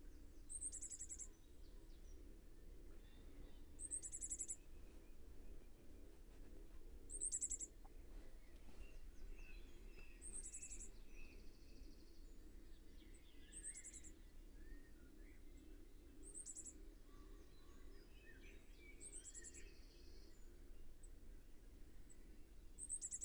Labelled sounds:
Coal Tit (Periparus ater)
- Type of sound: call